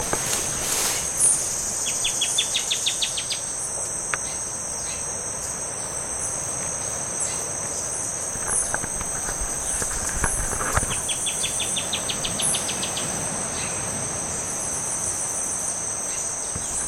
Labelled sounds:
Pacific Antwren (Myrmotherula pacifica)
- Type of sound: song
- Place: La Chocoana, Guachalito, Nuquí, Chocó, Colombia
- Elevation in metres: 10